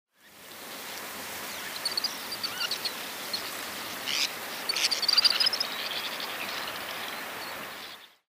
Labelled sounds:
White-rumped Sandpiper (Calidris fuscicollis)
- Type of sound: call
- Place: Cheyenne Bottoms, Barton County, Kansas, United States
- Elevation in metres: 550
- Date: 2015-05-24 14:33